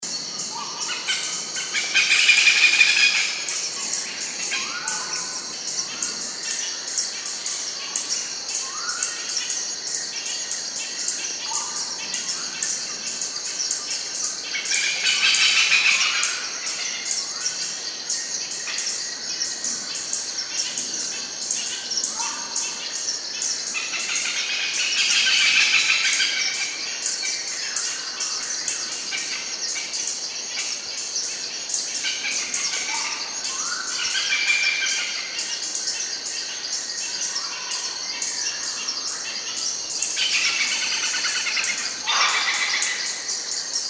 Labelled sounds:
Oriental Pied Hornbill (Anthracoceros albirostris)
- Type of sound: call
- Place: Cát Tiên National Park, Tân Phú, Dong Nai, Vietnam
- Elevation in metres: 130
- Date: 2018-03-22 07:20
- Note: 3-5 birds in forest canopy, inside forest north of Park HQ